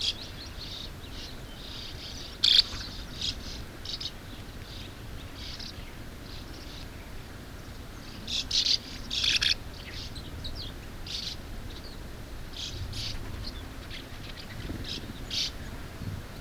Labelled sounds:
Sand Martin (Riparia riparia)